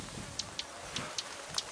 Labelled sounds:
Palestine Sunbird (Cinnyris osea)
- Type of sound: flight call
- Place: Dana, Bsaira District, Tafilah Governorate, Jordan
- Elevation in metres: 1000
- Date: 2023-04-06 13:30